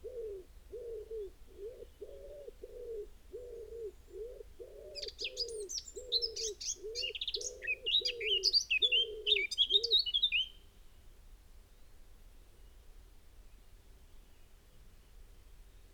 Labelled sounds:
Eurasian Blackcap (Sylvia atricapilla)
- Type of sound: song